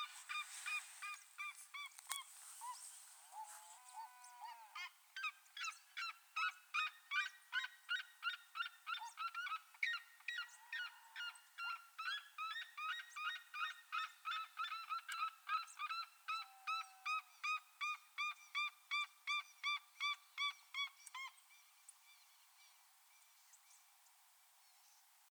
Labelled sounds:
Red-legged Seriema (Cariama cristata)
- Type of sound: alarm call